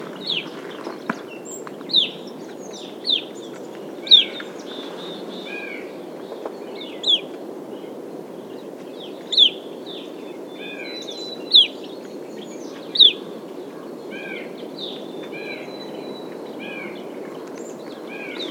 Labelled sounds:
Evening Grosbeak (Hesperiphona vespertina)
- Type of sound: call, flight call
- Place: Grassy Hollow, Angeles National Forest, Los Angeles County, California, United States
- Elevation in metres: 2200
- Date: 2020-01-25 9:06
- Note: Recorded in an open forest dominated by Jeffrey pine and white fir. Equipment: Sony PCM-M10, Sennheiser ME62, and a Telinga 22 inch parabola hand-held